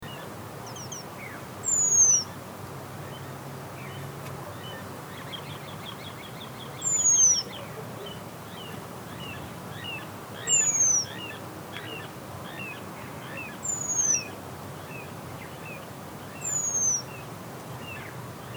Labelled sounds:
White-crowned Penduline Tit (Remiz coronatus)
- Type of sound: call, song
- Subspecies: stoliczkae
- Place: UB Ponds (sewage works) Ulaanbaatar, Mongolia
- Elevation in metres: 1300
- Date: 2013-05-15 17:05
- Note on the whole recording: Same bird as on XC150078